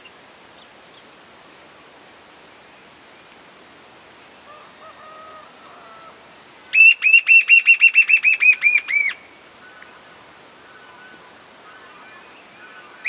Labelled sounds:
Narrow-billed Woodcreeper (Lepidocolaptes angustirostris)
- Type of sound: song